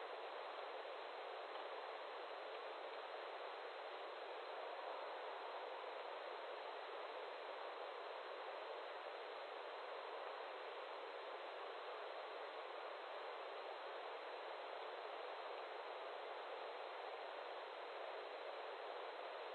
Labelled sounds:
Tawny Owl (Strix aluco)
- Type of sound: song